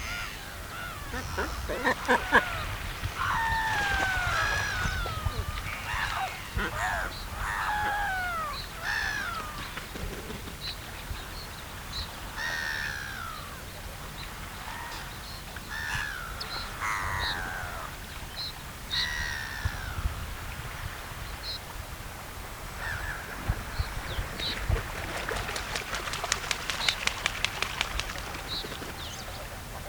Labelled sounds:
Great Cormorant (Phalacrocorax carbo)
- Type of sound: call